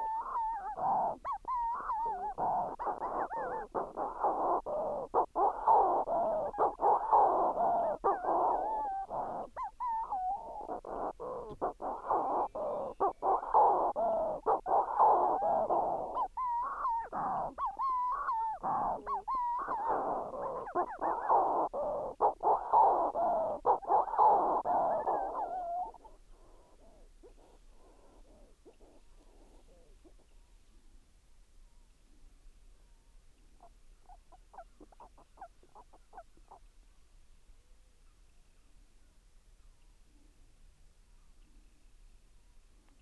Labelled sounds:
Manx Shearwater (Puffinus puffinus)
- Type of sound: call